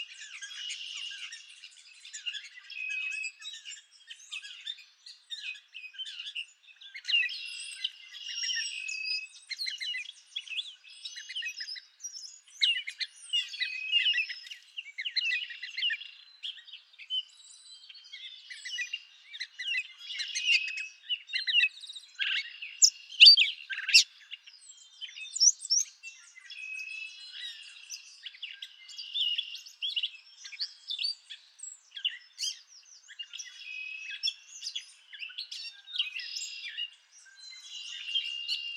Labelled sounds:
Grey Catbird (Dumetella carolinensis)